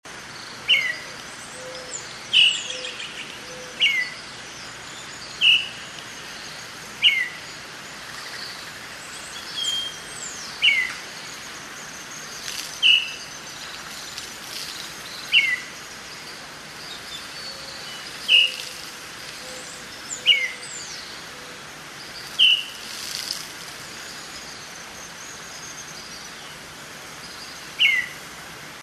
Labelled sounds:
Red-legged Thrush (Turdus plumbeus)
- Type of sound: call
- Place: Playa Bávaro, Punta Cana, Dominican Republic
- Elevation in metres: 5
- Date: 2012-06-09 07:00